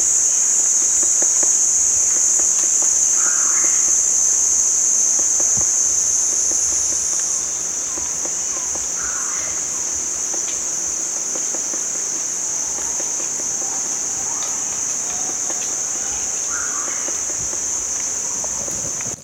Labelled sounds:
Black-and-buff Woodpecker (Meiglyptes jugularis)
- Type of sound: call